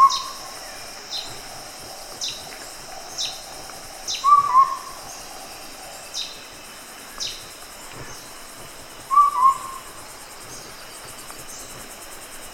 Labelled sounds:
Sunda Scimitar Babbler (Pomatorhinus bornensis)
- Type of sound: song